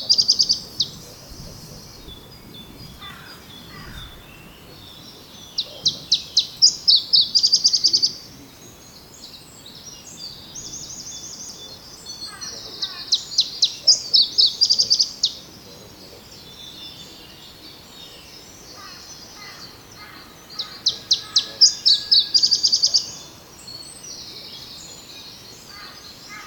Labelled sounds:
Iberian Chiffchaff (Phylloscopus ibericus)
- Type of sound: song